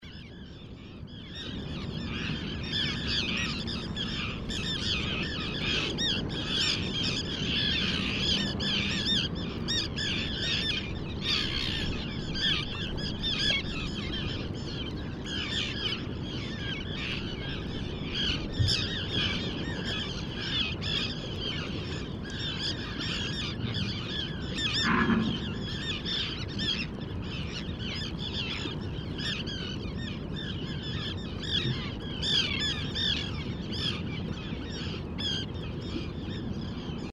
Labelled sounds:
White-cheeked Tern (Sterna repressa)
- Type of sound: feeding
- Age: adult
- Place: Al Hidd, Muharraq Governorate, Bahrain
- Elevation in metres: 0
- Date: 2021-04-13 06:00